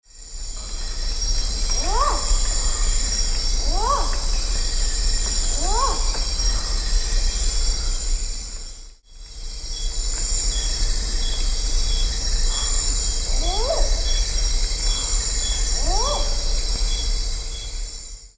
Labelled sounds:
Black-and-white Owl (Strix nigrolineata)
- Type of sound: call
- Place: Esmeraldas: Awacachi Biological Corridor, Río Bogotá area, Ecuador
- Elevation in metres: 100